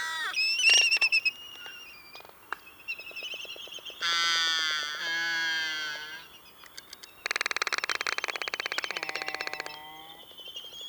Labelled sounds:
Laysan Albatross (Phoebastria immutabilis)
- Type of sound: call